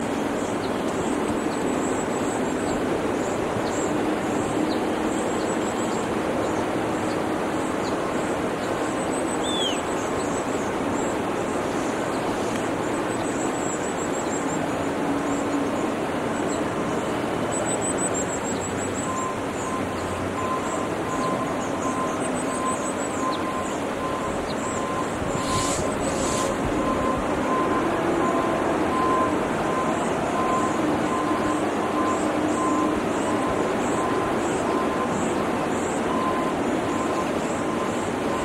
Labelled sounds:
Grey Thornbill (Acanthiza cinerea)
- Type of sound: song
- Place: Tembagapura, Freeport, Papua, Indonesia
- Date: 2002-04-17 08:20